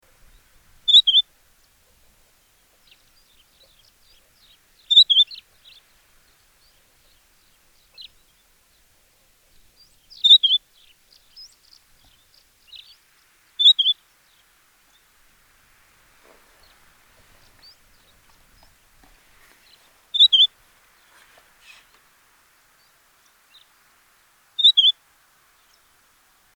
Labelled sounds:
Rufous-naped Lark (Mirafra africana)
- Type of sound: song
- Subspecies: nyikae
- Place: Chelinda camp area, Nyika NP, Rumphi, Northern Region, Malawi
- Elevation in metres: 2300
- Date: 2023-10-05